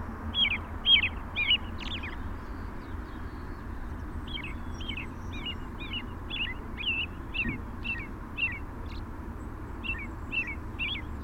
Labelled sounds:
Savannah Sparrow (Passerculus sandwichensis)
- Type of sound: song